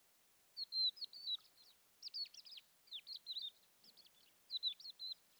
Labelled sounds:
Crested Lark (Galerida cristata)
- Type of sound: call
- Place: Baix Ebre (near Riumar), Tarragona, Catalunya, Spain
- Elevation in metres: 0
- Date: 2024-01-01 16:00